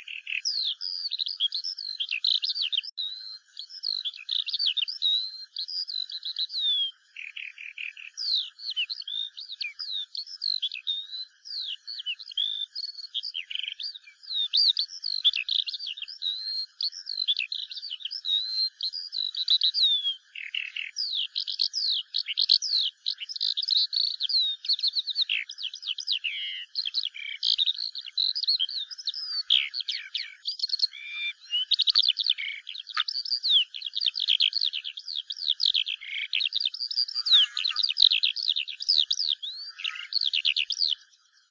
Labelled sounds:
Eurasian Skylark (Alauda arvensis)
- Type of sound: song